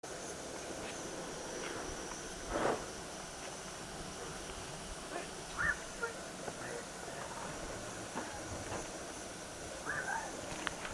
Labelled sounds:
Black-crowned Night Heron (Nycticorax nycticorax)
- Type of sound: flight call
- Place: Karaulbazar District, Bukhara Province, Uzbekistan
- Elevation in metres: 220
- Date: 2014-05-08 21:00